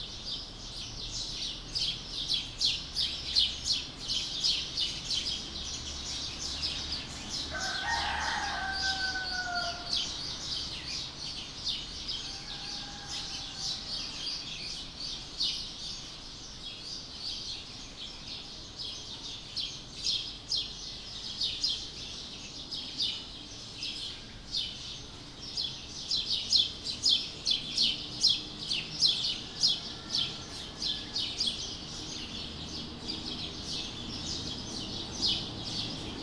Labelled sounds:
Spanish Sparrow (Passer hispaniolensis)
- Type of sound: call
- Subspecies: hispaniolensis
- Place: El Foula (near Tunis), Hrairia, Tunis Governorate, Tunisia
- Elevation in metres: 20
- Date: 2013-06-04 06:00
- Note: Not modified. No exact location, the recording was made in Tunis, outside the city centre, but otherwise location is unknown. The birds were chirping early morning around a palm tree